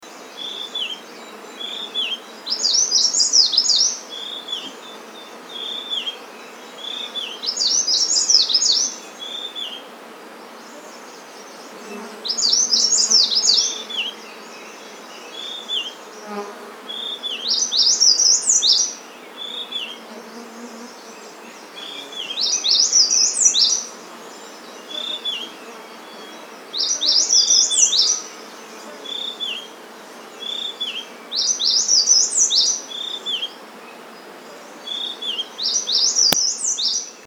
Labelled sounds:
Kloss's Leaf Warbler (Phylloscopus ogilviegranti)
- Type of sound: song
- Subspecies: disturbans
- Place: Laojunshan NP, Yibin, Sichuan, China
- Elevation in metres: 1450
- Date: 2013-05-22 15:40